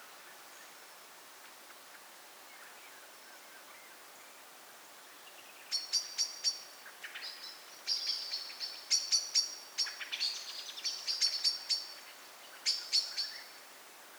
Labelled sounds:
Common Blackbird (Turdus merula)